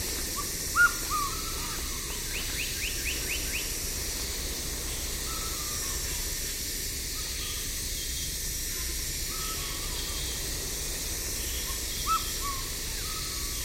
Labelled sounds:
Lilac Kingfisher (Cittura cyanotis)
- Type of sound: song
- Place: Sulawesi: Tangkoko hills, Indonesia
- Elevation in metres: 90
- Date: 2017-07-28 07:30